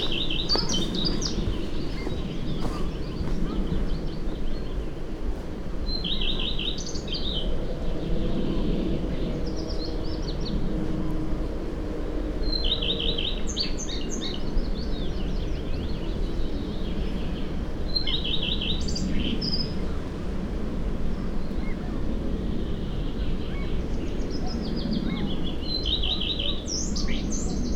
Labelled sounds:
Common Redstart (Phoenicurus phoenicurus)
- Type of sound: song